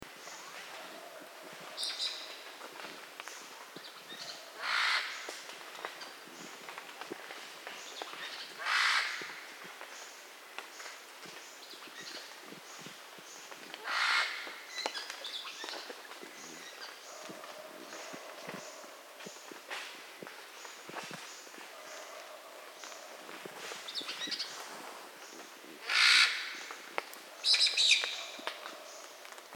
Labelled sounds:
White-winged Magpie (Urocissa whiteheadi)
- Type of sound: call
- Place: Cuc Phuong NP, Vietnam
- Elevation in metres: 500
- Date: 2011-02-21 11:11
- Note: Same birds as other ecording, group of around 7 birds. This call given in flight, after taking off